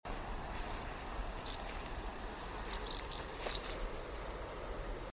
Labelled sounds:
Common House Martin (Delichon urbicum)
- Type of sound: flight call
- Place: Pinhal da Gelfa (near Vila Praia de Âncora), Caminha, Viana do Castelo, Portugal
- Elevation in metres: 10
- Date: 2022-08-07 11:23